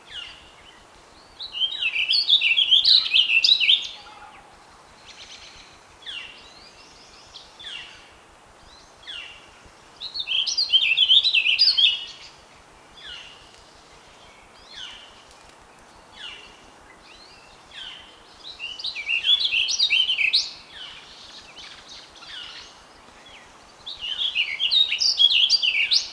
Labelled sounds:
Warbling Vireo (Vireo gilvus)
- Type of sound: song